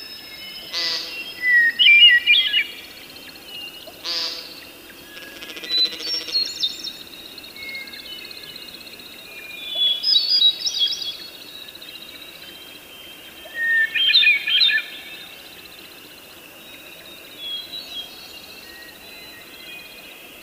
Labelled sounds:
American Woodcock (Scolopax minor)